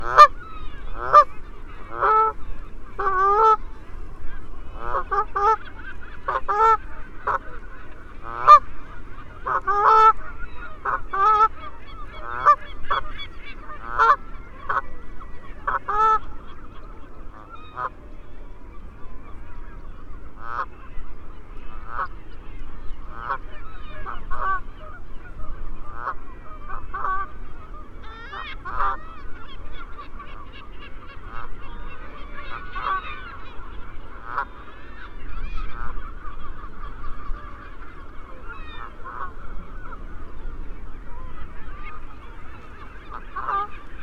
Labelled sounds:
Canada Goose (Branta canadensis)
- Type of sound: call
- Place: Suffolk Coastal District, Suffolk, England, United Kingdom
- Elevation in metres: 0
- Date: 2010-05-03 06:00
- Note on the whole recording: Canada goose calls ... not filtered ... parabolic